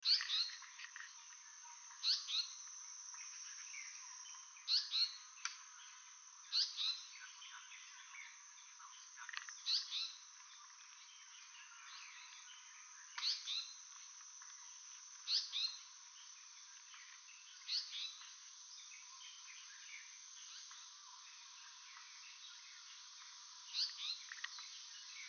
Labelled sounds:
Amur Paradise Flycatcher (Terpsiphone incei)
- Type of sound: call
- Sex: female
- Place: Hangzhou Botanical Gardens, Hangzhou Shi, Zhejiang Sheng, China
- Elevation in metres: 20
- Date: 2011-07-10 07:30
- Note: same individual with XC307869, recorded near the nest